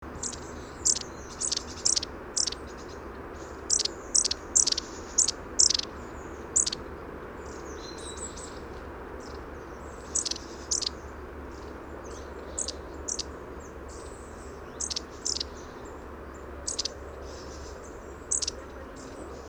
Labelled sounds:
Long-tailed Tit (Aegithalos caudatus)
- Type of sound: call
- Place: Orval, Cher, Centre, France
- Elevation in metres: 150
- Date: 2013-08-28 10:00